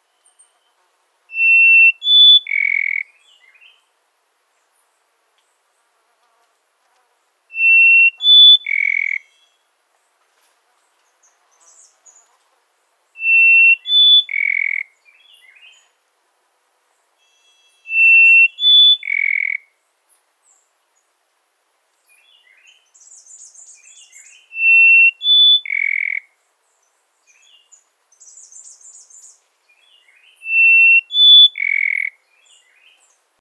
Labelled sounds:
Chestnut-breasted Wren (Cyphorhinus thoracicus)
- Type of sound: song